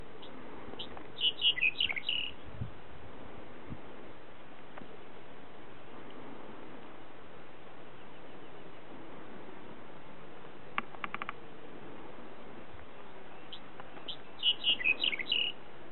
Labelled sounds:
Black-headed Bunting (Emberiza melanocephala)
- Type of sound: song
- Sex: male
- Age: adult
- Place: Saint-Geniez, Alpes-de-Haute-Provence, Provence-Alpes-Côte d'Azur, France
- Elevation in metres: 1200
- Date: 2009-07-03 07:00
- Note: Extract from a video